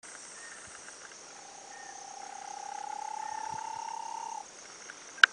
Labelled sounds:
White-breasted Tapaculo (Eleoscytalopus indigoticus)
- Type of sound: song
- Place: Restinga de Monguaguá-SP, Brazil
- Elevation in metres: 0
- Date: 2008-02-09 16:44